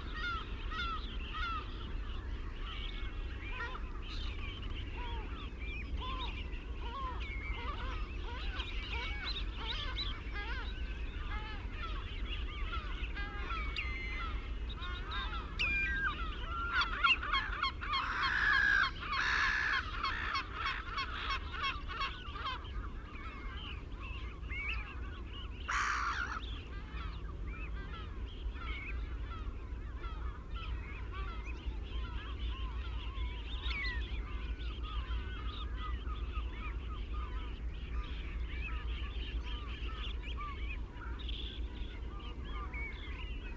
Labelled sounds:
Black-headed Gull (Chroicocephalus ridibundus)
- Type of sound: call